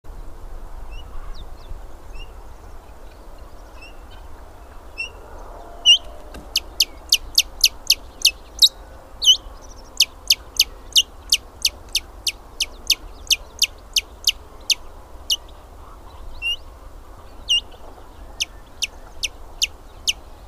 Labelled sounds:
Black-winged Kite (Elanus caeruleus)
- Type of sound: call, flight call
- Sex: female, male
- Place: espartinas, sevilla, andalucía, Spain
- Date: 2017-01-07
- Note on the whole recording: Pareja de elanio común grabada por audiotrampeo en su lugar de cría, una finca de olivar avandonada donde la gente va a pasear. Se han colocado grabadoras en las atalayas de cortejo